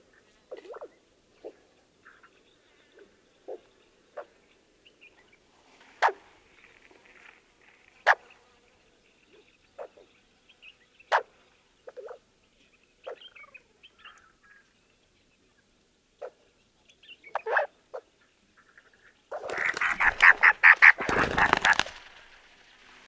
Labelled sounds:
Lichtenstein's Sandgrouse (Pterocles lichtensteinii)
- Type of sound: call